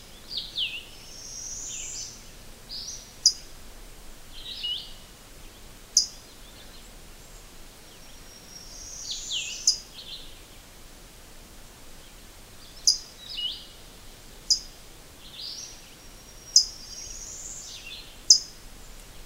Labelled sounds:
Hooded Warbler (Setophaga citrina)
- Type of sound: call